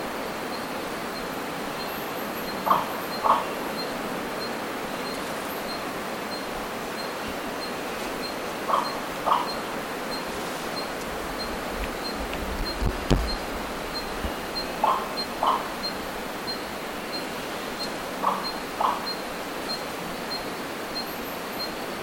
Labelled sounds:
Cinnabar Boobook (Ninox ios)
- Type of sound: song